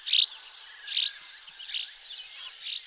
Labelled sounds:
Northern Rough-winged Swallow (Stelgidopteryx serripennis)
- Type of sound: flight call
- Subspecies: psammochroa
- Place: Oaxaca, San Augustin Etla, terreno de Golf, Mexico
- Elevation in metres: 1700
- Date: 2020-04-29 07:00
- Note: wildtronics mono amplified tascam DR05 Aufilter a -1.5 and Normalized at -10db